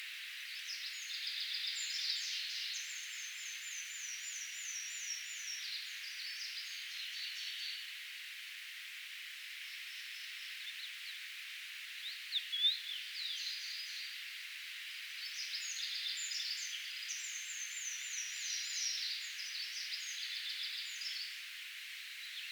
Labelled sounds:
Olive-backed Pipit (Anthus hodgsoni)
- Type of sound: song
- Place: Baikal Ringing Station, Tankhoy, Irkutsk, Russian Federation
- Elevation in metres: 440
- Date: 2018-06-07 05:58